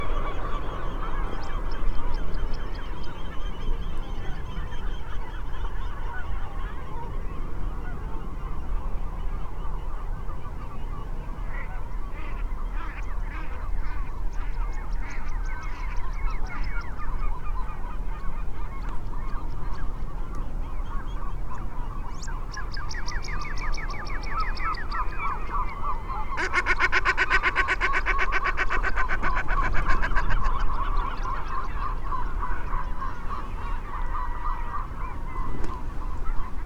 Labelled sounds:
Common Shelduck (Tadorna tadorna)
- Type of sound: call, flight call
- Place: Suffolk Coastal District, Suffolk, England, United Kingdom
- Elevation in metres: 0
- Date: 2010-05-10 05:44
- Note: Shelduck calls ... Belpers Lagoon ... RSPB Havergate Island ... not filtered ... parabolic ... background noise